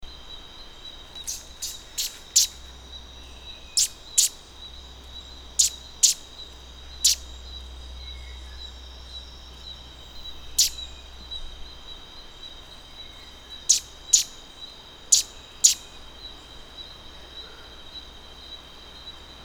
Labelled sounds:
Wedge-billed Woodcreeper (Glyphorynchus spirurus)
- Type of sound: call
- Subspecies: pectoralis
- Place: Las Heliconias Lodge, Volcan Tenorio, Alajuela, Costa Rica
- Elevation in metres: 800
- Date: 2011-02-21 17:20